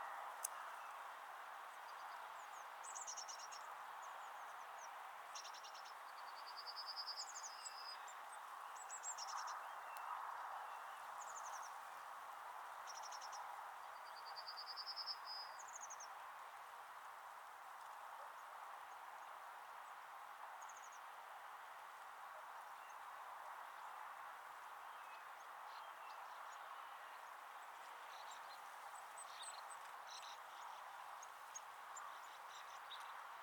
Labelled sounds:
Yellowhammer (Emberiza citrinella)